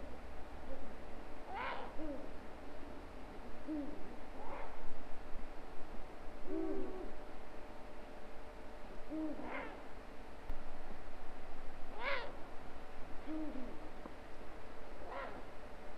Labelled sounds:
Eurasian Eagle-Owl (Bubo bubo)
- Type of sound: display